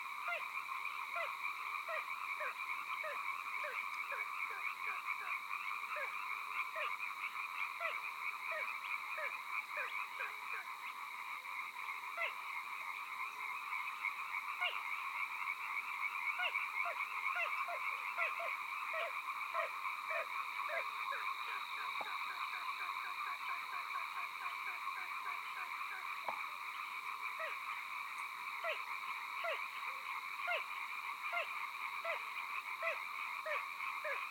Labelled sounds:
Little Crake (Zapornia parva)
- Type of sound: song
- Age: adult
- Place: Poleski NP, Gmina Urszulin, Włodawa County, Lublin Voivodeship, Poland
- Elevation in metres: 170
- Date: 2024-04-13 23:00
- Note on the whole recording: bog, Hyla arborea choir